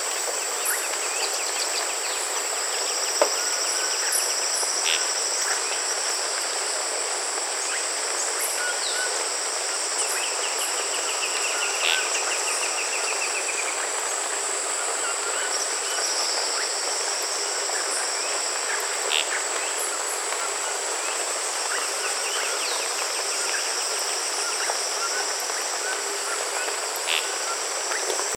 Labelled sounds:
Black-tailed Tityra (Tityra cayana)
- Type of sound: call